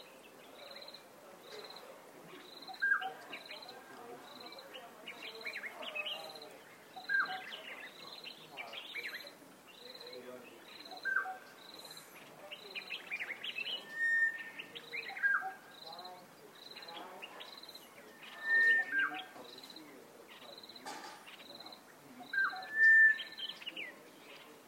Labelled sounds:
Black-headed Oriole (Oriolus larvatus)
- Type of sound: song